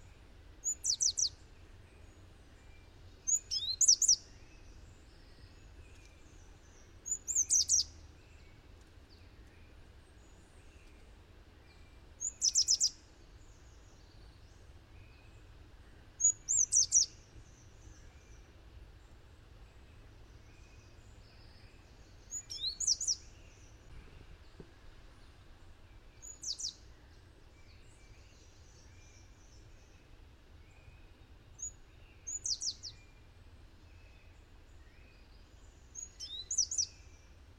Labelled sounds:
Rufous-capped Brushfinch (Atlapetes pileatus)
- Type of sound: song